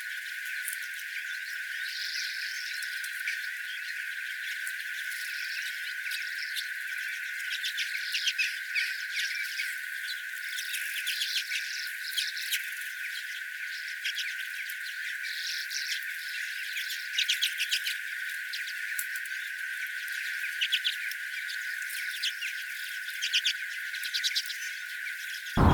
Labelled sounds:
Arctic Redpoll (Acanthis hornemanni)